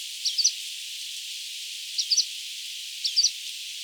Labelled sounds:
Hume's Leaf Warbler (Phylloscopus humei)
- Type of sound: call
- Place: Gedser, Gedser bird observatory and ringing station (GFU), Denmark
- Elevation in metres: 10
- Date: 2022-11-04 13:47